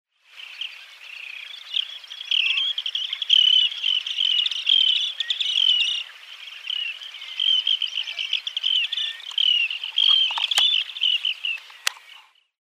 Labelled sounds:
Greater Sand Plover (Charadrius leschenaultii)
- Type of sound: Call
- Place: Barr al Hikman, Oman
- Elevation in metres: 0
- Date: 2012-12-06 06:30